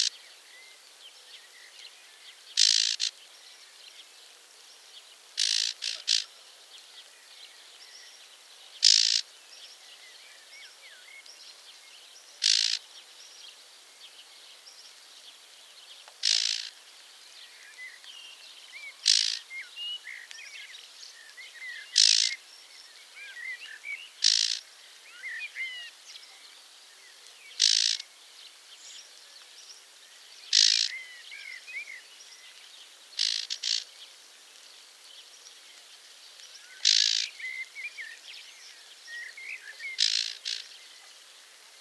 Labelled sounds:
Marsh Warbler (Acrocephalus palustris)
- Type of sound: alarm call